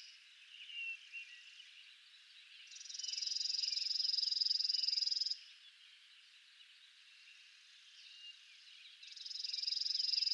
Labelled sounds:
Chipping Sparrow (Spizella passerina)
- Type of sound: song